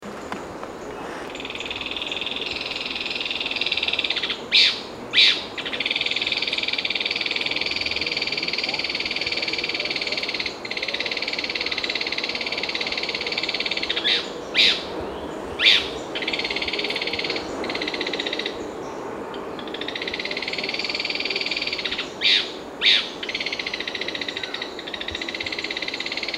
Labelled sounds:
Pale-browed Treehunter (Cichlocolaptes leucophrus)
- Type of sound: song
- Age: adult
- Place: Caraguatatuba, São Paulo, Brazil
- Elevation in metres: 700
- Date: 2021-08-26 07:00